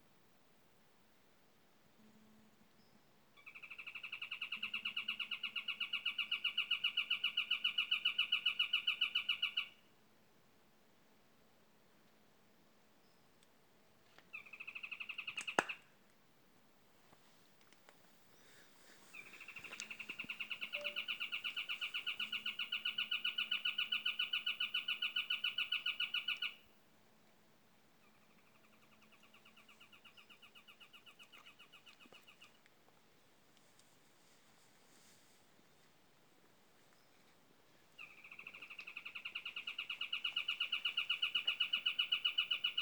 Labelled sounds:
Narino Tapaculo (Scytalopus vicinior)
- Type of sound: song